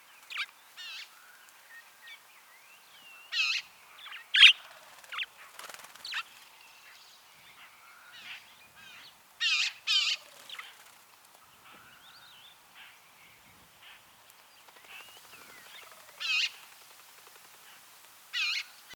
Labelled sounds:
Swahili Sparrow (Passer suahelicus)
- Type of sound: call